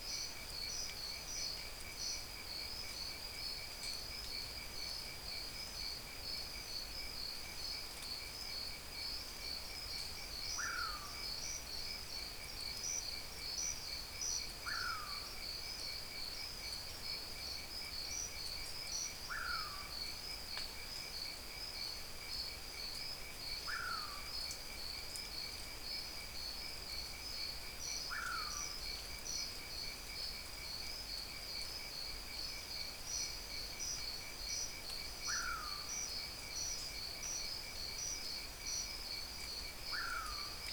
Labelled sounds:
Ocellated Poorwill (Nyctiphrynus ocellatus)
- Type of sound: song